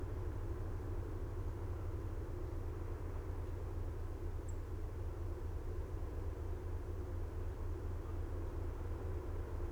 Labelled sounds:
Song Thrush (Turdus philomelos)
- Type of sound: nocturnal flight call
- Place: Blåvand Fuglestation, Denmark
- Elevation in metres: 10
- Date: 2021-04-19 03:00